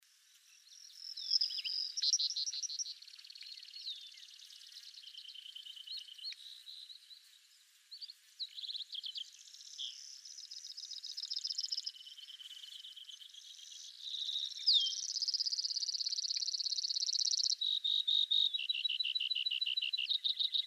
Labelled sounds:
Brewer's Sparrow (Spizella breweri)
- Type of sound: song
- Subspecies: breweri
- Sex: male
- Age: adult
- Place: Lower Penstemon CG, South Hills, Idaho, United States
- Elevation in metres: 2100
- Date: 2018-06-13 16:55
- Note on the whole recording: from an exposed perch on top of a shrub; interval altered at 0:38; overall, not singing very much